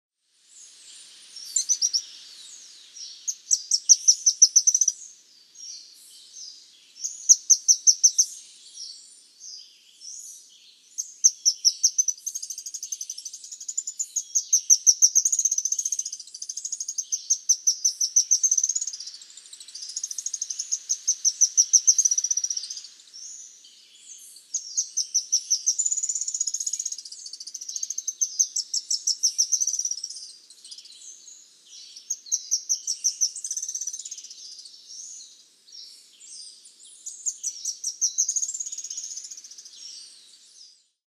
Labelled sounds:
Red-faced Spinetail (Cranioleuca erythrops)
- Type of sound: song
- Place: Finca Lerida, Panama
- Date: 2015-03-04 05:30